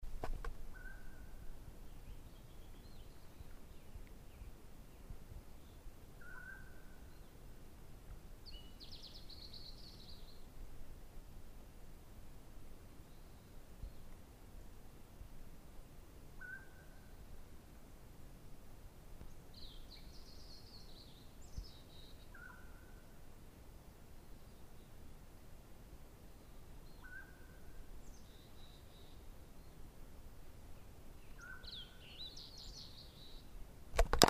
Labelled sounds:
Green-tailed Towhee (Pipilo chlorurus)
- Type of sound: song
- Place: Mill Creek, Tehema County, California, United States
- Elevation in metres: 1250
- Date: 2010-07-01 06:21